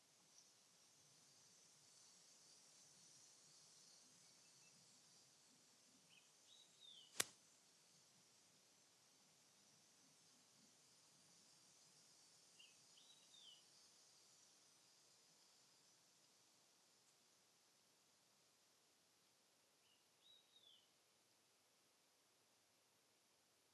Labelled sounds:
Olive-sided Flycatcher (Contopus cooperi)
- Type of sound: song